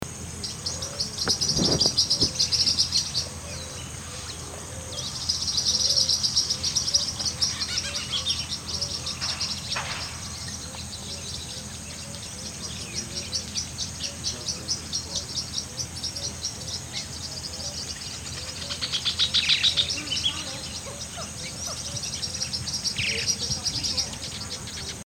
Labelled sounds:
Riparian Parrotlet (Forpus crassirostris)
- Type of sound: call
- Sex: female, male
- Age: adult
- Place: Iranduba, Amazonas, Brazil
- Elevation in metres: 10
- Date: 2020-12-13 07:00